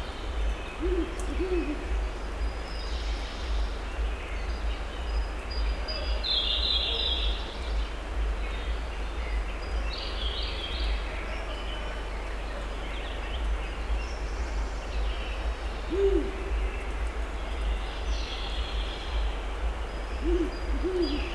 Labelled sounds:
Ural Owl (Strix uralensis)